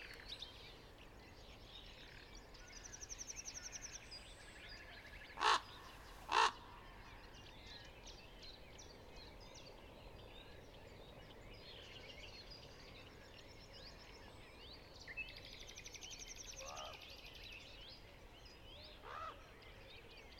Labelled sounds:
Northern Raven (Corvus corax)
- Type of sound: call